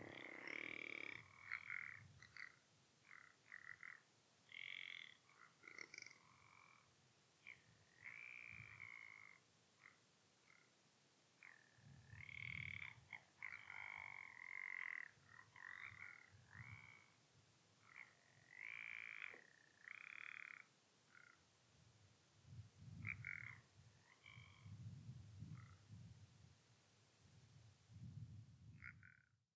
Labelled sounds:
Rock Ptarmigan (Lagopus muta)